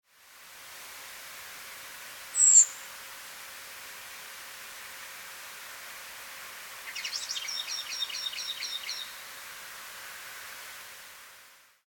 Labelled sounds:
Redwing (Turdus iliacus)
- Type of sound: call, flight call
- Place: Stockholm, Stockholm Municipality, Stockholms län, Sweden
- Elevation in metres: 50
- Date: 2022-04-22 06:31
- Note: 2 types of call